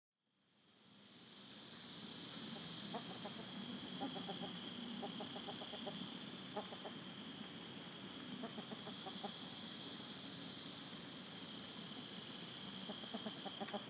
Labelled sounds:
Maned Duck (Chenonetta jubata)
- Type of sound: call
- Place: Mount Wood Homestead area, Sturt NP, New South Wales, Australia
- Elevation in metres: 130
- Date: 2020-08-27 23:00